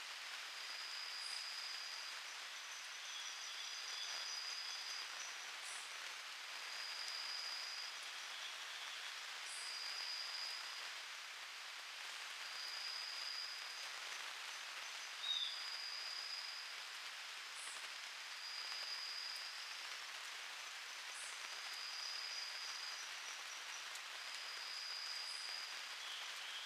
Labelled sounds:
Ochre-breasted Antpitta (Grallaricula flavirostris)
- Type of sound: call